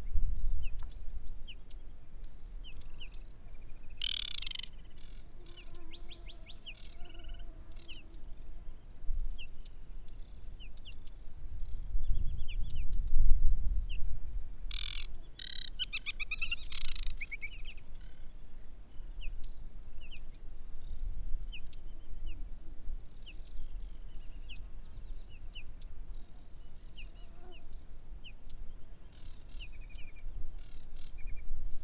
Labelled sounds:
Aquatic Warbler (Acrocephalus paludicola)
- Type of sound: song